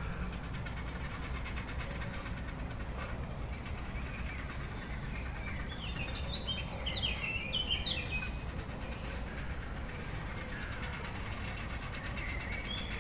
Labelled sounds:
Grey Heron (Ardea cinerea)